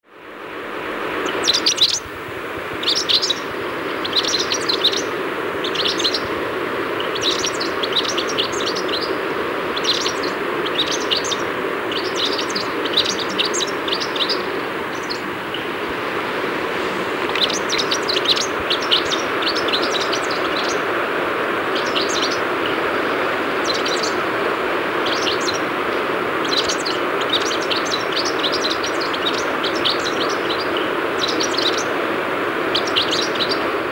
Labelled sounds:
Giant Conebill (Conirostrum binghami)
- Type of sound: song
- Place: Azuay: Cajas Plateau, Ecuador
- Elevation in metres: 3900
- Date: 1999-02-06 08:00